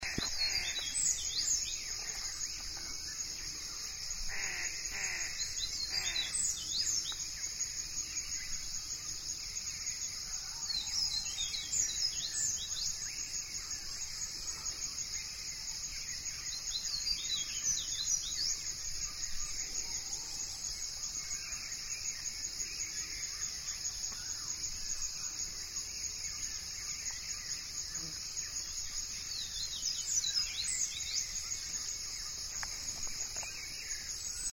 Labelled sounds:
Black-crowned White-eye (Zosterops atrifrons)
- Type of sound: dawn song
- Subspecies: atrifrons
- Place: north-east of Kawalu, Peleng (site 2), Indonesia
- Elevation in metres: 50
- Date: 2011-06-26 05:40
- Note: song is slightly different to birds on Togian. Bird not seen. Same individual as XC95377